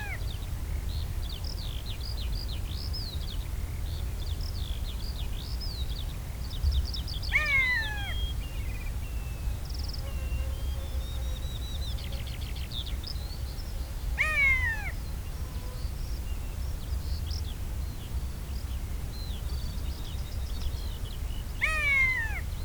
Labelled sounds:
Common Buzzard (Buteo buteo)